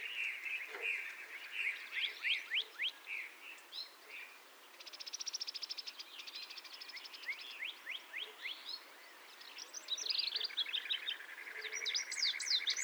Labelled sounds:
House Wren (Troglodytes aedon)